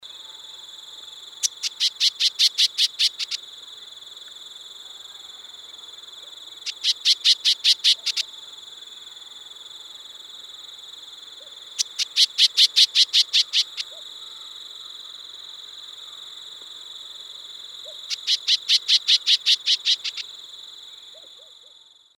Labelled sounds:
Lesser Grass Finch (Emberizoides ypiranganus)
- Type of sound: song
- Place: Sao Jose dos Pinhais, Brazil
- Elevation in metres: 900
- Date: 2002-07-02 17:39
- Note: Fazenda S‹o Pedro. Wet grassland. A different bird